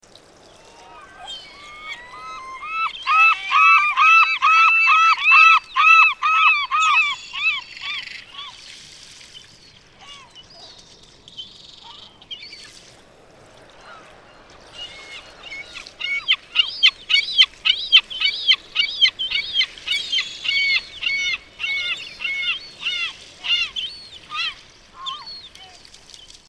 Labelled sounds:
Glaucous-winged Gull (Larus glaucescens)
- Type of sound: call
- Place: Elwha River Mouth, Clallam Co., Washington, United States
- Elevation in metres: 0
- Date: 2012-09-11 10:00
- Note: natural vocalizations; long calls from a pair of phenotypically pure adults, then long call from a younger bird. The braying calls in the background are mostly from California Gulls